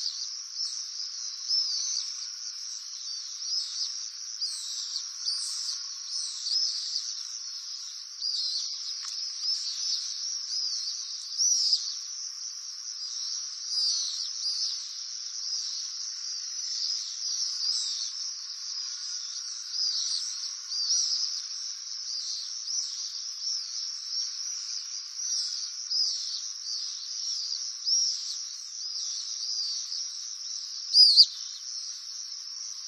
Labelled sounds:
Pallid Swift (Apus pallidus)
- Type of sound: flight call